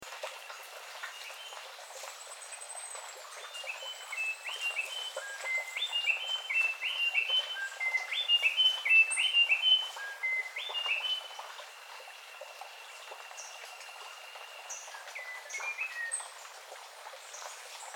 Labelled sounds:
Munchique Wood Wren (Henicorhina negreti)
- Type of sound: song
- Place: Near El Cairo, Choco, Colombia
- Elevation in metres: 2200
- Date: 2008-02-14 09:15
- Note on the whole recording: This individual not seen. What a song! Sounds very different from the leucophrys songs here. Bird did NOT come into playback! Leucophrys immediately, like all wrens